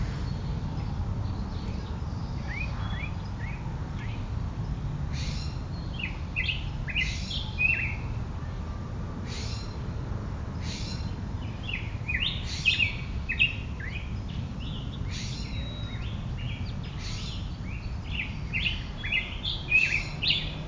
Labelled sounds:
Black-headed Grosbeak (Pheucticus melanocephalus)
- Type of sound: song
- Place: California (near Santa Rosa), Sonoma County, California, United States
- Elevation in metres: 20
- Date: 2017-05-13 20:07
- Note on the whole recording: Bird was in riparian habitat with cottonwood and live oak. Bird with mid-story and had been calling with another bird in the background